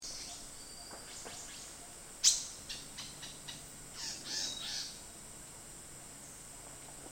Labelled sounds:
Mindanao Blue Fantail (Rhipidura superciliaris)
- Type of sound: call
- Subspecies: superciliaris
- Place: Mindanao; Zamboanga, Pasonanca Watershed Reserve, Japa, Philippines
- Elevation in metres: 550
- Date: 2009-12-12
- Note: Previously published on AVoCet as AV10980. Certainty: 100%. ID determined by: not specifically indicated; recordist normally sees birds recorded and indicates if any question. GPS: recordist's estimate